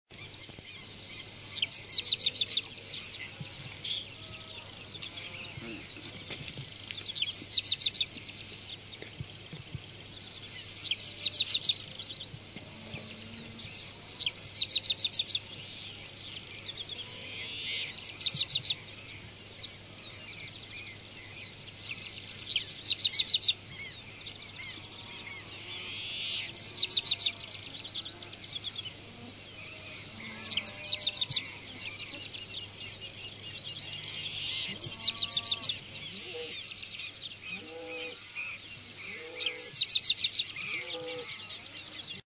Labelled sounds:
Short-billed Pipit (Anthus furcatus)
- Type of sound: flight call, song
- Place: Arroyo Sanquilcó, west of Puán, Buenos Aires. Coordinates -38.45, -63.25, Argentina
- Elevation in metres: 240
- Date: 1999-12-12 07:00
- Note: Repeated flight songs of a pipit, presumably a male. Flying 20 m high over cattle pastures and nearby thorny scrub